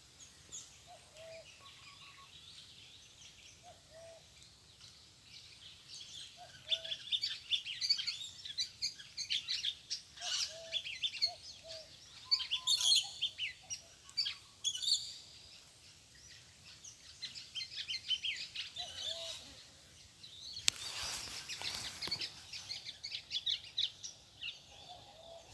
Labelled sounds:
Bar-breasted Honeyeater (Ramsayornis fasciatus)
- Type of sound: song